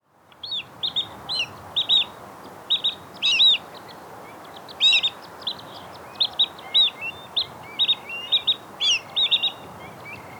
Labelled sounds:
Black-winged Stilt (Himantopus himantopus)
- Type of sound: call
- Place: Salinas da Ribeira do Almargem, Tavira, Faro, Portugal
- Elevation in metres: 0
- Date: 2021-11-04 17:57